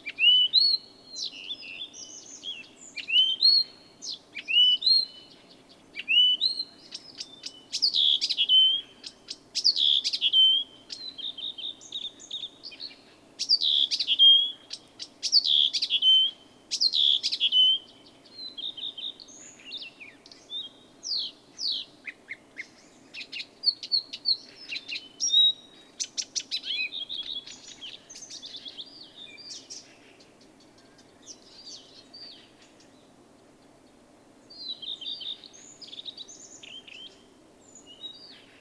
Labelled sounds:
Blyth's Reed Warbler (Acrocephalus dumetorum)